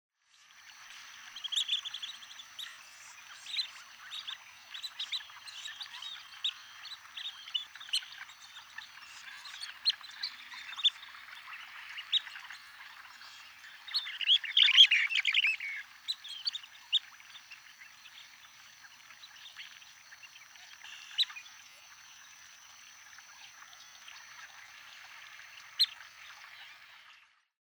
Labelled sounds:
Long-billed Dowitcher (Limnodromus scolopaceus)
- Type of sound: call, song
- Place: Viera Wetlands, Florida, United States
- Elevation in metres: 10
- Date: 2013-12-01 07:32
- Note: flock feeding in shallow pond